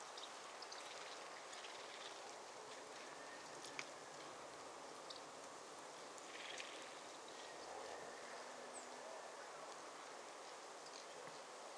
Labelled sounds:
Pine Bunting (Emberiza leucocephalos)
- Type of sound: alarm call, call
- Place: Tosontsengel, Zavkhan, Mongolia
- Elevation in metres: 2100
- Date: 2022-09-07 14:00